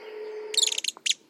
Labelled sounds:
Minas Gerais Tyrannulet (Phylloscartes roquettei)
- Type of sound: call
- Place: Caetité, state of Bahia, 5 Km south from Brejinho das Ametistas, Brazil
- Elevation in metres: 950
- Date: 2017-03-26 07:30